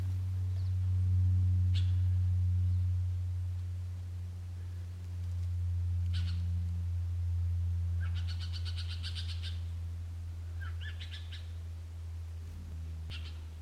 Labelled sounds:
Canada Jay (Perisoreus canadensis)
- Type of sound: call
- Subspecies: obscurus
- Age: juvenile
- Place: Lake Valhalla near Steven's Pass, Chelan County, Washington, United States
- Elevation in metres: 1500
- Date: 2018-08-18 13:30